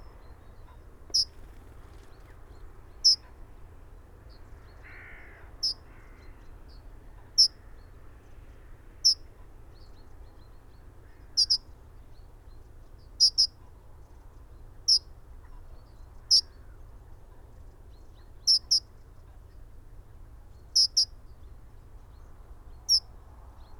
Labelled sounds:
Dunnock (Prunella modularis)
- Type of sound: call